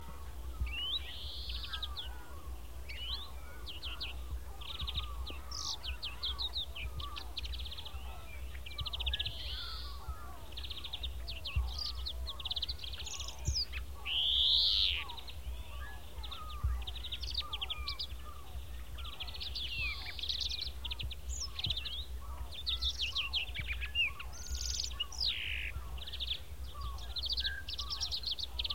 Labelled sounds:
European Greenfinch (Chloris chloris)
- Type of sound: song
- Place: Straumsbukta, Norway
- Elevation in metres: 25
- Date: 2011-03-13 10:00
- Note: Zoom H4n 2xBehringer C-2 Telinga parabol